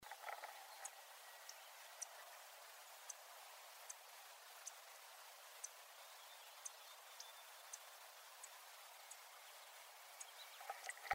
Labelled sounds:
Field Sparrow (Spizella pusilla)
- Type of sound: call
- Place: Raven Run, Fayette County, Kentucky, United States
- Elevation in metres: 280
- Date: 2015-05-22 09:30